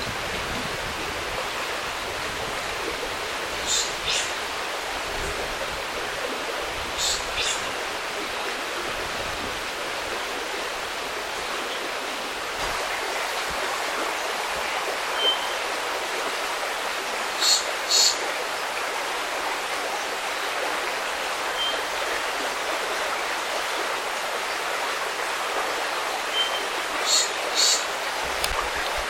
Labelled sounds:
Black-necklaced Honeyeater (Lichmera notabilis)
- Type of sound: song